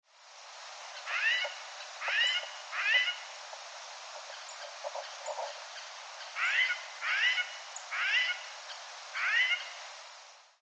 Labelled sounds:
Mexican Cacique (Cassiculus melanicterus)
- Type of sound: call
- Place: La Noria Road, Sinaloa, Mexico
- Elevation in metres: 130
- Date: 2008-12-28 07:00